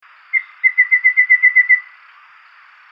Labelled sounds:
Golden Babbler (Cyanoderma chrysaeum)
- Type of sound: song
- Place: Lo Xo pass, Vietnam
- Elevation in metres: 1100
- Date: 2010-03-13